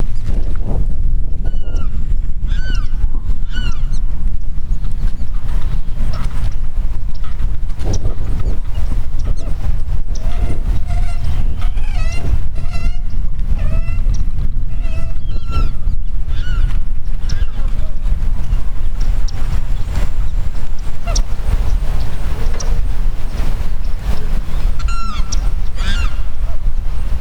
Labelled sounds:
Limpkin (Aramus guarauna)
- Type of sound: call
- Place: Christmas, Orange County, Florida, United States
- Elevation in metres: 10
- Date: 2023-01-24 11:00
- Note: Unmodified recording made from the boardwalk. Voice coming from marsh area where the cattails and grasses were interspersed with shrubs and palm trees